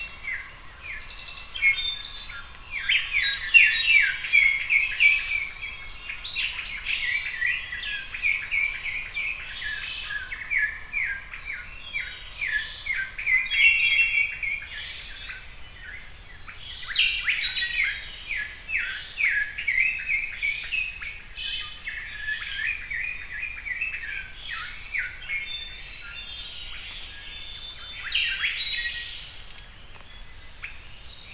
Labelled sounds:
Red-crowned Ant Tanager (Habia rubica)